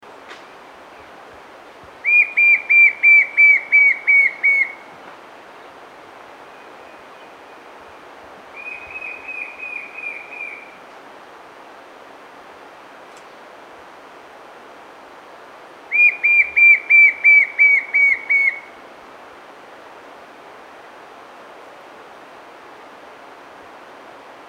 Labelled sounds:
White-shouldered Fire-eye (Pyriglena leucoptera)
- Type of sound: song
- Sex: male
- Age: adult
- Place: São José dos Campos, São Paulo, Brazil
- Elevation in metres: 1400
- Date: 2020-05-30 07:00